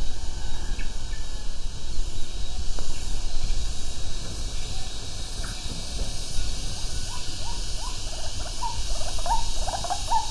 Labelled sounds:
White-breasted Waterhen (Amaurornis phoenicurus)
- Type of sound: song